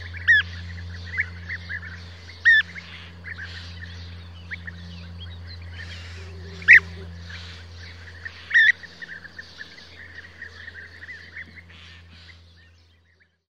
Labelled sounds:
European Bee-eater (Merops apiaster)
- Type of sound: call